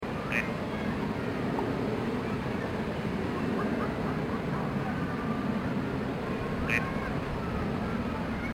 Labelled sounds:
Gadwall (Mareca strepera)
- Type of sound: call
- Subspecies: strepera
- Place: Amsterdam, Amsterdam, Noord-Holland, Netherlands
- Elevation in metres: 0
- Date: 2018-05-28 16:00
- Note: A bird calling twice from a lake